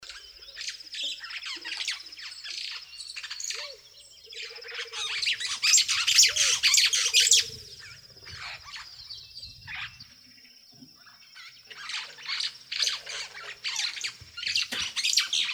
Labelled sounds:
White-browed Sparrow-Weaver (Plocepasser mahali)
- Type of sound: song
- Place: Ngutuni Lodge, Tsavo East, Kenya
- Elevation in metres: 550
- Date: 2013-11-29 17:00